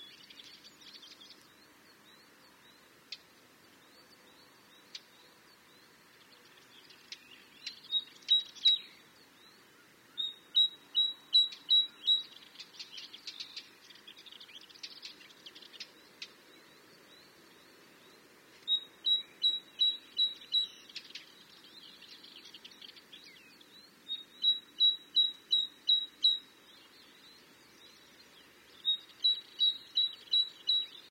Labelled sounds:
Great Tit (Parus major)
- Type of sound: song